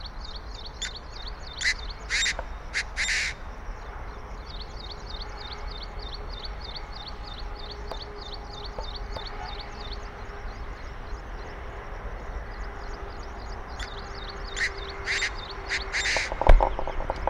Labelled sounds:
Painted Francolin (Francolinus pictus)
- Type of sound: song
- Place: ICRISAT, Telangana, India
- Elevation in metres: 550
- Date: 2019-07-19 08:30